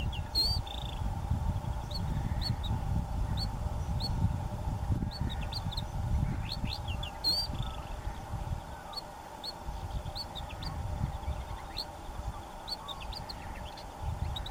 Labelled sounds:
Striated Fieldwren (Calamanthus fuliginosus)
- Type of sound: song
- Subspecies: albiloris
- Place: Point Wilson, Victoria, Australia
- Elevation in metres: 2
- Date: 2016-04-09 09:30
- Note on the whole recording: Called-in for a visiting birder, this species frequently sings on fine-days outside breeding-season